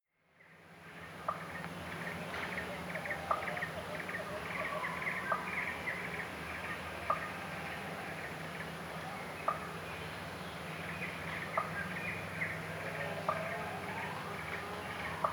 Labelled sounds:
Red-billed Malkoha (Zanclostomus javanicus)
- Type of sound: call, song
- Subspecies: pallidus
- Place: Khlong Mon Substation, Khlong Saeng Wildlife Sanctuary, Suratthani Province, Thailand
- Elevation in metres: 100
- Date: 2016-03-12 09:25
- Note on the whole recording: 'tuk' call, followed by the 'curr-curr-curr' at 0:41